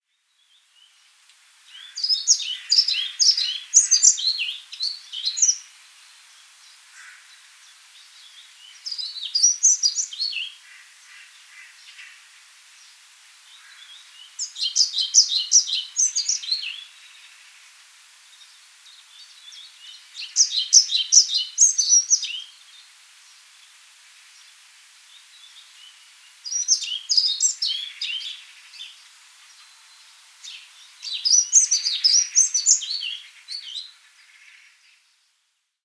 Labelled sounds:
European Pied Flycatcher (Ficedula hypoleuca)
- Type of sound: song
- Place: Hammervatnet, Levanger, Nord-Trøndelag, Norway
- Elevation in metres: 30
- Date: 2014-05-18 07:30
- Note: female colored, probably a 2nd year male